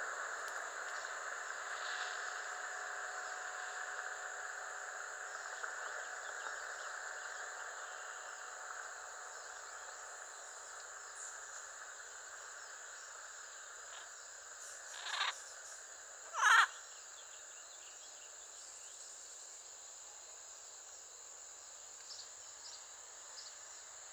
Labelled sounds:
Yellow-headed Amazon (Amazona oratrix)
- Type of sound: call